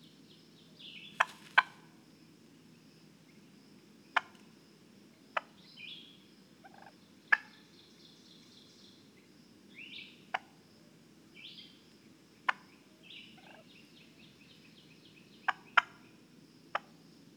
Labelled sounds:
Wild Turkey (Meleagris gallopavo)
- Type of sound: call